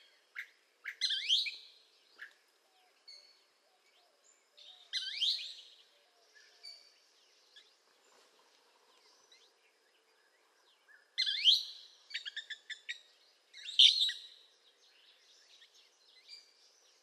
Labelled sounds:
Thick-billed Kingbird (Tyrannus crassirostris)
- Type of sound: call